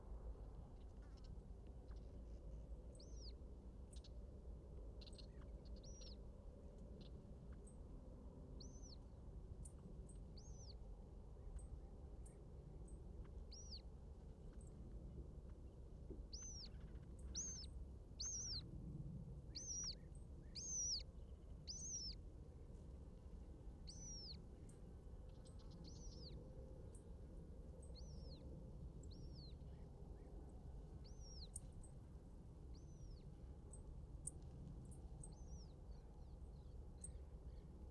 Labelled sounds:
Montagu's Harrier (Circus pygargus)
- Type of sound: flight call
- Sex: female
- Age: adult
- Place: Kaloyanovo, Kaloyanovo, Plovdiv Province, Bulgaria
- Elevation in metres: 200
- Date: 2023-08-16 10:00
- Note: adult female with flight calls while getting food in flight from an adult male, short call bursts from the male in between are less apparent